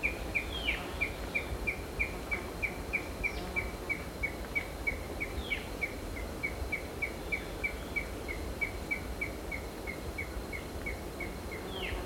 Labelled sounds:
Tyrannine Woodcreeper (Dendrocincla tyrannina)
- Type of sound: song